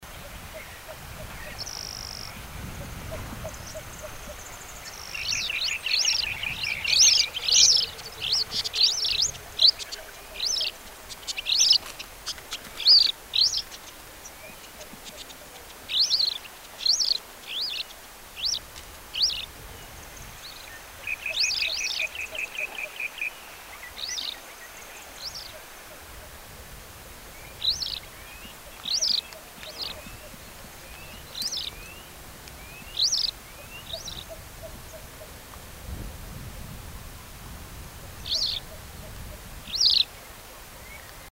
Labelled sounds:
Madagascar Lark (Eremopterix hova)
- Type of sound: song
- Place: Isalo National Park, Isalo, Madagascar
- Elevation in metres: 800
- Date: 2013-11-09 06:00